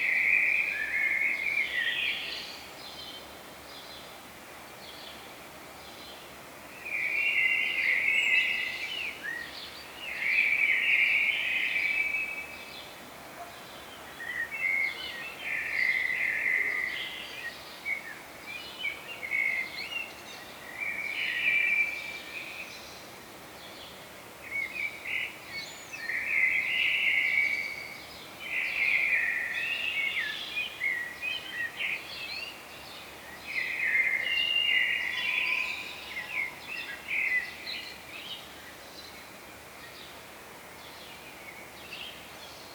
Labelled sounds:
Common Blackbird (Turdus merula)
- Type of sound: song